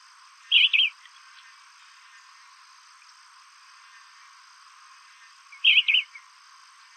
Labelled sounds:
Eastern Bluebird (Sialia sialis)
- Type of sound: song
- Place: North Myrtle Beach, Horry, South Carolina, United States
- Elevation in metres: 0
- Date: 2013-04-15 09:00